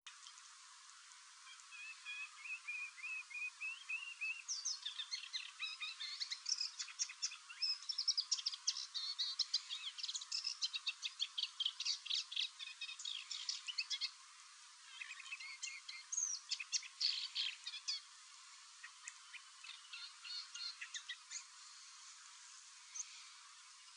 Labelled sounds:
Moustached Warbler (Acrocephalus melanopogon)
- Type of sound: song
- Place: Marjal dels Moros (Sagunt), Valencia, Comunidad Valenciana, Spain
- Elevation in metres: 0
- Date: 2020-02-21 10:35
- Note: Recorded in a flooded reedbed. Band filter